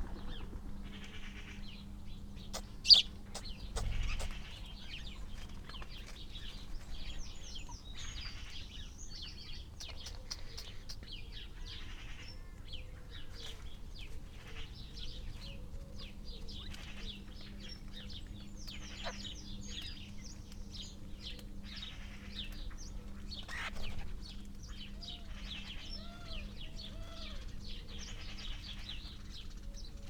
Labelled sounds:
Common Starling (Sturnus vulgaris)